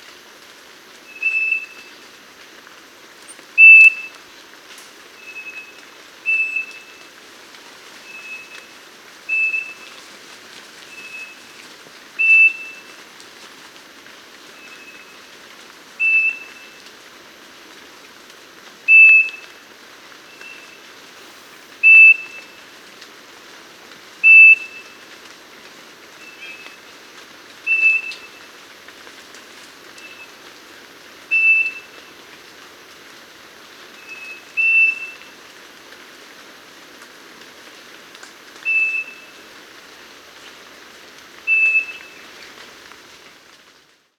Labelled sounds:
Short-tailed Scimitar Babbler (Napothera danjoui)
- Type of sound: song